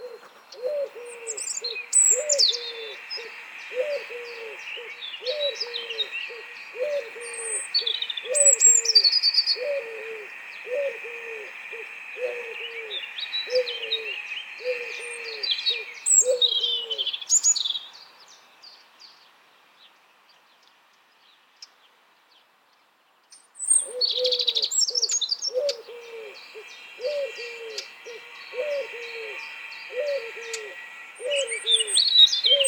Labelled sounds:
Eurasian Collared Dove (Streptopelia decaocto)
- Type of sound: call